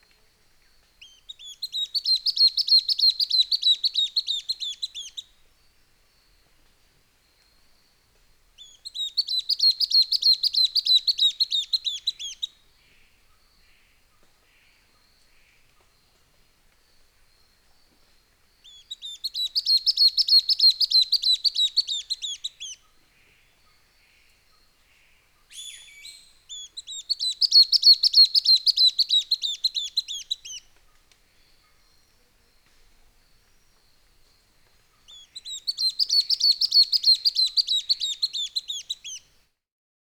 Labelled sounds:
Spot-backed Antbird (Hylophylax naevius)
- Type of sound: song